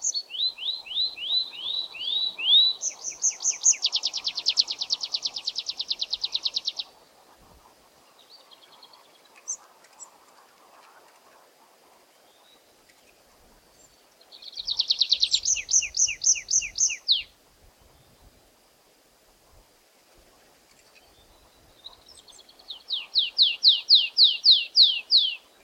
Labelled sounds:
Semicollared Flycatcher (Ficedula semitorquata)
- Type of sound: song